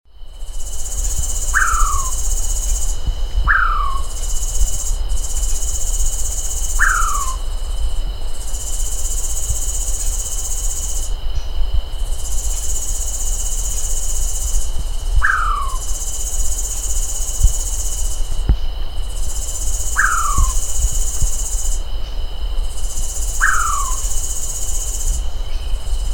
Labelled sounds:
Ocellated Poorwill (Nyctiphrynus ocellatus)
- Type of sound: song
- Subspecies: ocellatus
- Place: Above Cirialo, Cusco, Peru
- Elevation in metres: 1700
- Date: 2009-03-31 18:05